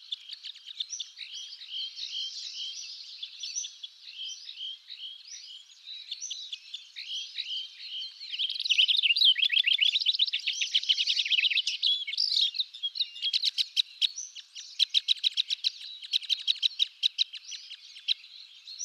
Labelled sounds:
Cassia Crossbill (Loxia sinesciuris)